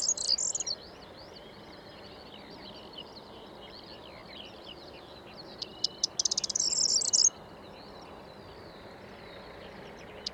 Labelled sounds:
Corn Bunting (Emberiza calandra)
- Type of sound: song